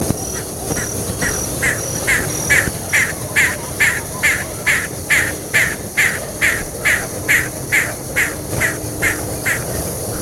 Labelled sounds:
Giant Snipe (Gallinago undulata)
- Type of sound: alarm call
- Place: Universidade Federal de Goiás, Goiânia., Brazil
- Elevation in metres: 750
- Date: 2016-02-23 19:30
- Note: Casal nidificando entre vegetação de área inundável do Rio Meia-ponte , Goiânia - próximo á diversos tanques para criação de alevinos. Agronomia, UFGO